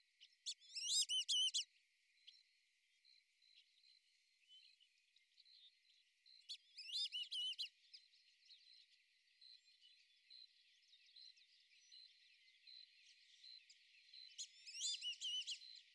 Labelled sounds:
Black-bellied Whistling Duck (Dendrocygna autumnalis)
- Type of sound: flight call
- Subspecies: fulgens
- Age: adult, juvenile
- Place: Privanzas Los Mochis Ahome, Sinaloa, Mexico
- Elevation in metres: 10
- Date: 2020-06-20 07:00